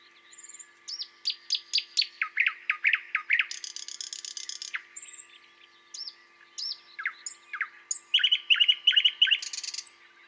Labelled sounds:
Thrush Nightingale (Luscinia luscinia)